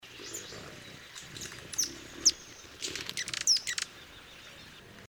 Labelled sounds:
Rivoli's Hummingbird (Eugenes fulgens)
- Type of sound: call, interaction calls
- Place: Portal, Arizona, United States
- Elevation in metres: 1400
- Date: 2015-06-09 06:21